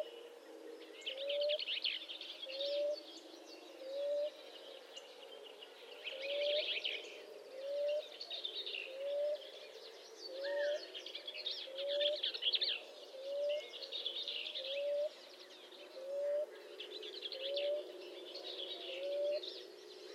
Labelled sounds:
Common Ground Dove (Columbina passerina)
- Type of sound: song